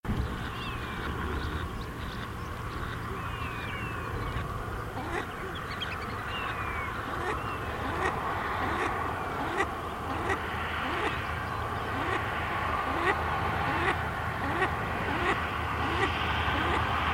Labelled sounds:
Cape Shoveler (Spatula smithii)
- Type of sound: call
- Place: East London (near Zwelitsha), Amatole, Eastern Cape, South Africa
- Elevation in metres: 340
- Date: 2015-08-19 09:30
- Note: Bird seen calling amongst a group of birds on a pan of water near a busy road